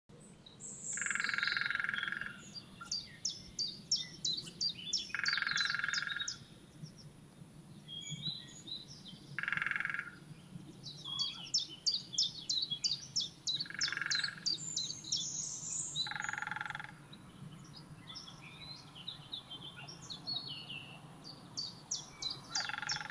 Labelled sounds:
Lesser Spotted Woodpecker (Dryobates minor)
- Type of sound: drumming
- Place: Brandenburg (near Tauche), Brandenburg, Germany
- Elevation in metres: 70
- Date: 2017-04-01 07:25